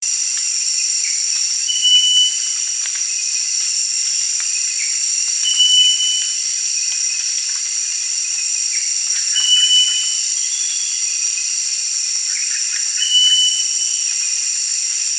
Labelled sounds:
Blackcap Illadopsis (Illadopsis cleaveri)
- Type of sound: song
- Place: Ankasa NR, Ghana
- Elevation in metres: 100
- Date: 2019-11-08 07:30
- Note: A bird calling from a dense gully